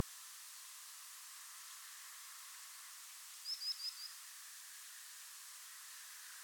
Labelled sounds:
Common Sandpiper (Actitis hypoleucos)
- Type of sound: flight call
- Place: Maarn, Utrechtse Heuvelrug, Utrecht, Netherlands
- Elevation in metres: 10
- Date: 2018-08-22 04:00